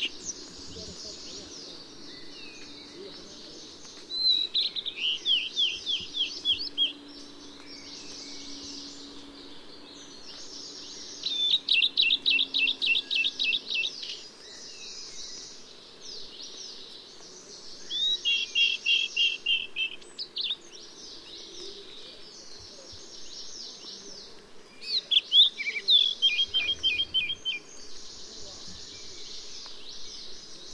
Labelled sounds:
Zappey's Flycatcher (Cyanoptila cumatilis)
- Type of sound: Song